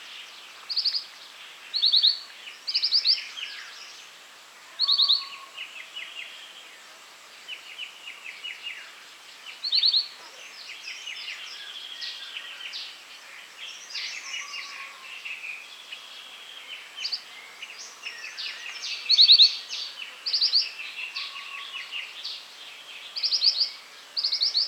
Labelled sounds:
Grey-chinned Minivet (Pericrocotus solaris)
- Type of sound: song
- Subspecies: rubrolimbatus
- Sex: female
- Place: Doi Lang West Slope, Doi Pha Hom Pok National Park, Fang, Chiang Mai, Thailand
- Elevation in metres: 1700
- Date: 2019-02-24 08:44
- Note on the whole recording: Two females